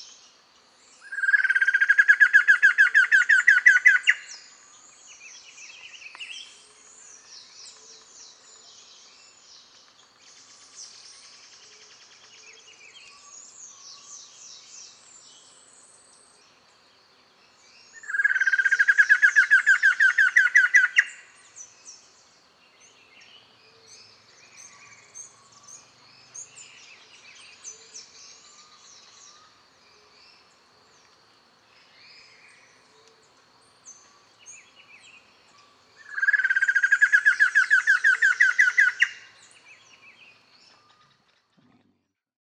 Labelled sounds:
Giant Antshrike (Batara cinerea)
- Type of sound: song